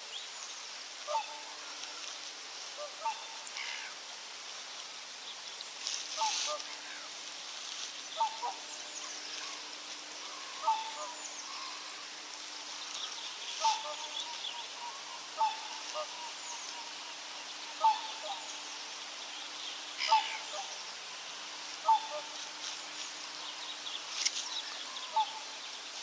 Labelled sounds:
Whooper Swan (Cygnus cygnus)